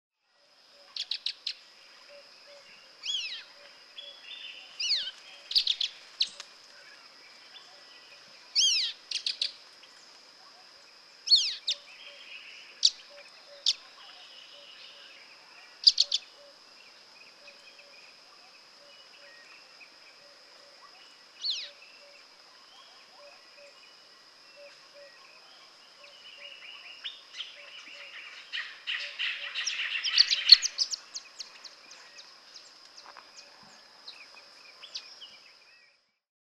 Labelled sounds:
Speckled Mousebird (Colius striatus)
- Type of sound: call
- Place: Chiengi-Kaputa road, Luapula province, Zambia
- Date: 2016-09-20 07:30